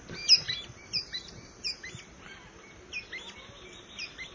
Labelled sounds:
Sooty-fronted Spinetail (Synallaxis frontalis)
- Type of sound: song
- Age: adult
- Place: Laguna Corá, Bermejo Department, Chaco Province, Argentina
- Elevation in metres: 50
- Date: 2008-08-19 17:00
- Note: Songs of a spinetail following a mixed flock. Found in low trees and shrubs in humid Chaco